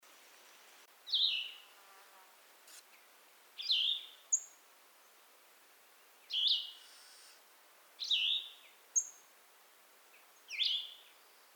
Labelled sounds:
Cassin's Vireo (Vireo cassinii)
- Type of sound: duet, song, songs (duet)
- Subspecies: cassinii
- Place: Observatorio area, Sierra San Pedro Martir, Baja California, Mexico
- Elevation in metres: 2400
- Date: 2001-06-15